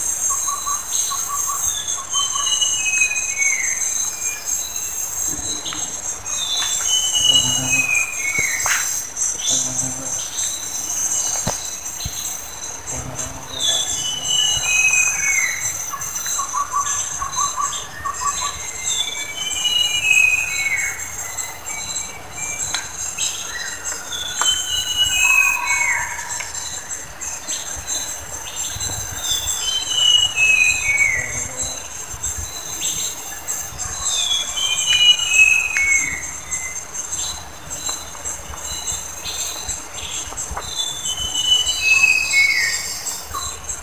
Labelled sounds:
Moustached Babbler (Malacopteron magnirostre)
- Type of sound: song
- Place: Johor (near Mersing), Johor, Malaysia
- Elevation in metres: 0
- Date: 2017-08-19 07:19